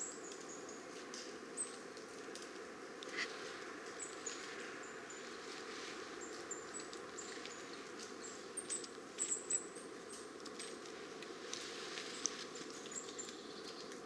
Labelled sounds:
Great Tit (Parus major)